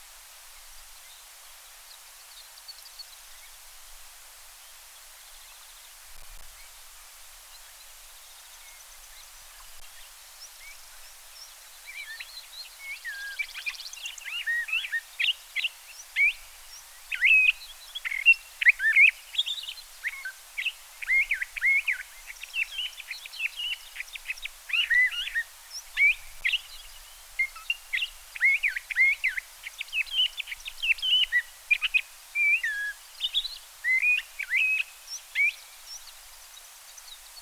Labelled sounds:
LeConte's Thrasher (Toxostoma lecontei)
- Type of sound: song